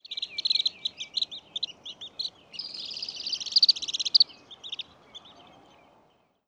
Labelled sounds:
Temminck's Stint (Calidris temminckii)
- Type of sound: flight call
- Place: Långviksskatan, Umeå kommun, Västerbottens län, Sweden
- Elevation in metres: 0
- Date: 2021-05-19 19:00